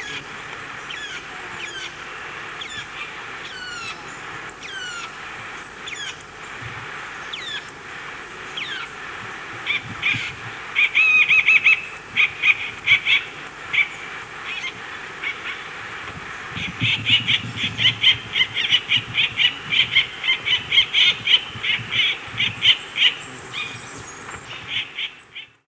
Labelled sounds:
Northern Mountain Cacique (Cacicus leucoramphus)